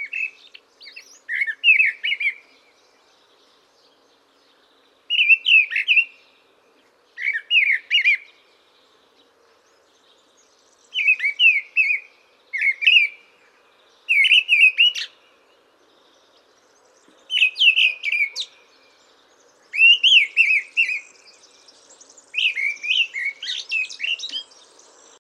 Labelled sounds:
Mistle Thrush (Turdus viscivorus)
- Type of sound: song